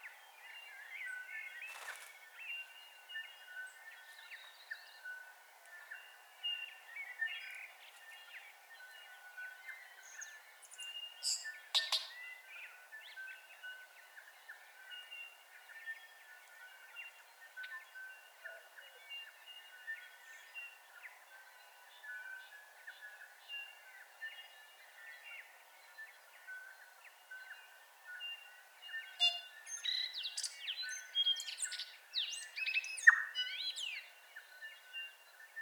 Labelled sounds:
Tui (Prosthemadera novaeseelandiae)